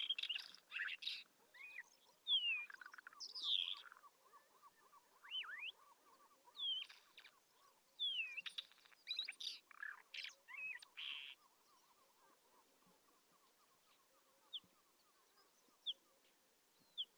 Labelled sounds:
Isabelline Wheatear (Oenanthe isabellina)
- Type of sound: song